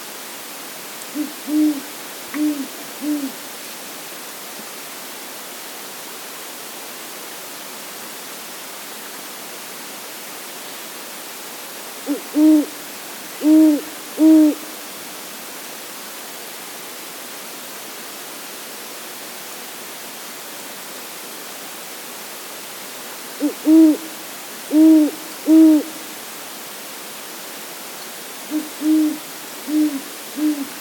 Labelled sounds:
Great Horned Owl (Bubo virginianus)
- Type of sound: song
- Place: Glendora Ridge Motorway, San Gabriel Mountains, Los Angeles County, California, United States
- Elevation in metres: 750
- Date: 2020-04-18 20:33
- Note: Possibly a male-female duet, although the frequency of the hoots from each bird are only slightly different, so this might have been a territorial dispute instead between two males. The two birds stayed at least several tens of meters from each other throughout the interaction. Equipment: Sony PCM-M10 and a Sennheiser ME67